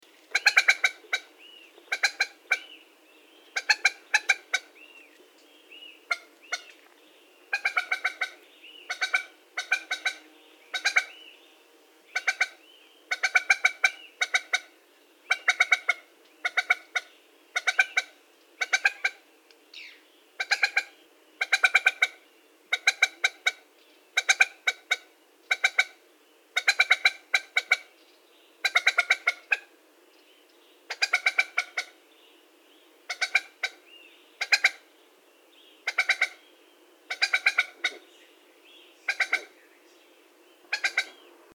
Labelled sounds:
Chestnut-throated Huet-huet (Pteroptochos castaneus)
- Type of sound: call
- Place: Lago Colbun, VII Region, Chile
- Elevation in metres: 0
- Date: 2010-02-03